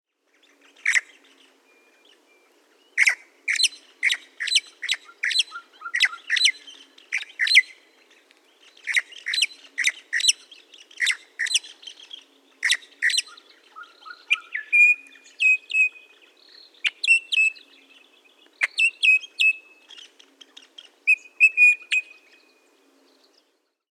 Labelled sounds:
Green Rosella (Platycercus caledonicus)
- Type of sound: call, song
- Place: Lune River, Huon Valley Council, Tasmania, Australia
- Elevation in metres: 50
- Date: 2020-11-18 08:30